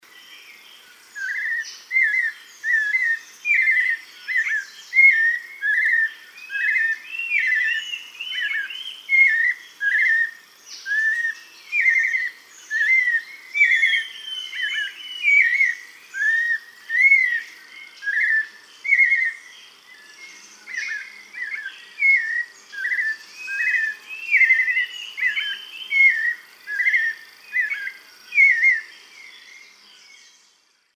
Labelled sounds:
White-necked Thrush (Turdus albicollis)
- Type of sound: song
- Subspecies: crotopezus
- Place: Boa Nova, BA - wet forest, Brazil
- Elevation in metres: 825
- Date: 2001-11-07 05:37
- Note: Humid forest - probably same bird as recorded in XC320430